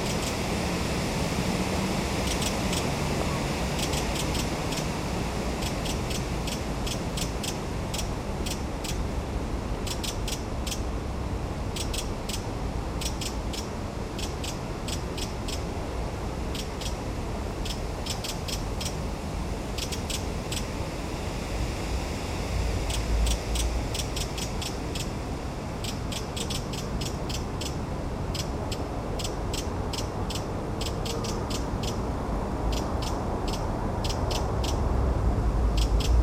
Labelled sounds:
Redwing (Turdus iliacus)
- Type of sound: alarm call